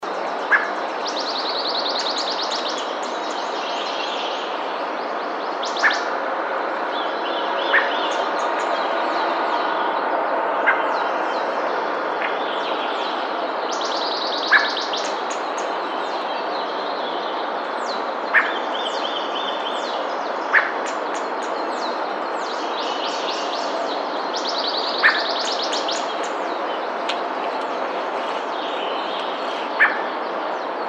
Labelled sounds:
Chinese Thrush (Turdus mupinensis)
- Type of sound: call
- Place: Jiuzhaigou National Park, Sichuan, China
- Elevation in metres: 2400
- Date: 2006-05-16 09:30
- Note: Certainty: 90%. The bird was not visible when I recorded this